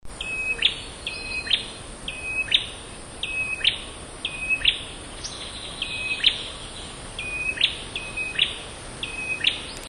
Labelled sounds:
Olive-backed Tailorbird (Orthotomus sepium)
- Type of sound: song
- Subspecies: sepium
- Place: Ijen, East Java, Indonesia
- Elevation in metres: 1300
- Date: 2009-11-12 09:15